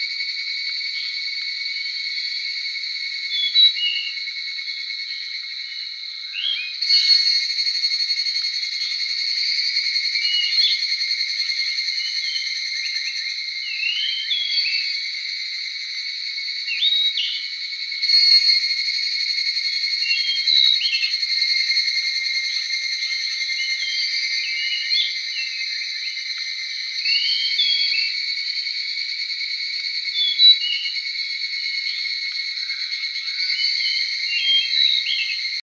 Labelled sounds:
Ryukyu Flycatcher (Ficedula owstoni)
- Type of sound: song